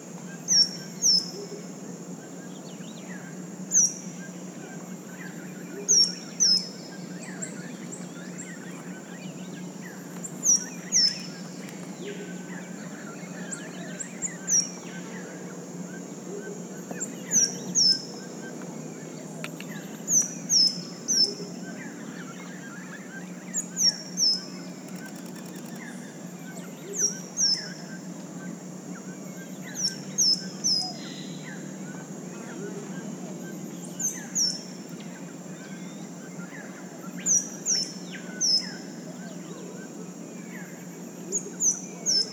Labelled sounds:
Blue-backed Tanager (Cyanicterus cyanicterus)